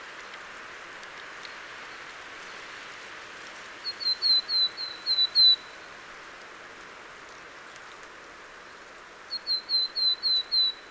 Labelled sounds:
Willow Tit (Poecile montanus)
- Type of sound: song